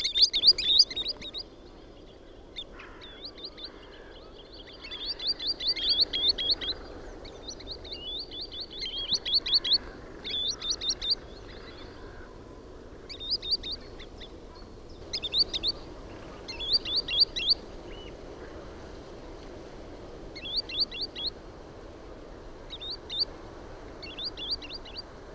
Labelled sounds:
Green Sandpiper (Tringa ochropus)
- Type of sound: flight call